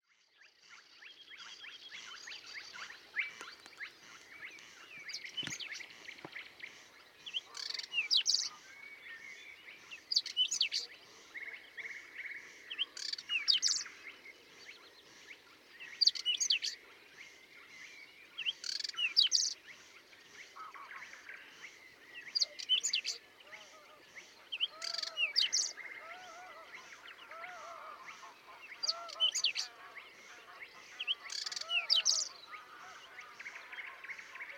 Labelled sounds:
Whinchat (Saxicola rubetra)
- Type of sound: song
- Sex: male
- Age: adult
- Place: Angarnsjöängen, Vallentuna Municipality, Stockholms län, Sweden
- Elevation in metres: 10
- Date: 2022-05-22 03:00
- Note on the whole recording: Recording made at night, male on breeding territory